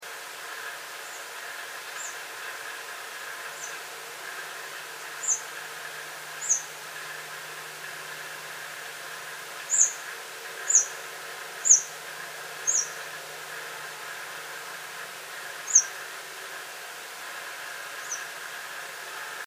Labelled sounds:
Hawfinch (Coccothraustes coccothraustes)
- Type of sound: nocturnal flight call
- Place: Montpellier, Hérault, Occitanie, France
- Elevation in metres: 40
- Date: 2021-10-28 02:18